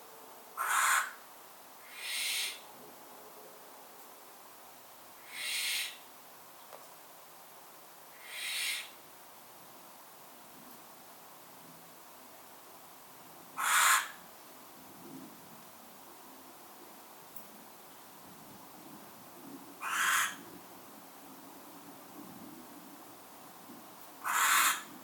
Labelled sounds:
Western Barn Owl (Tyto alba)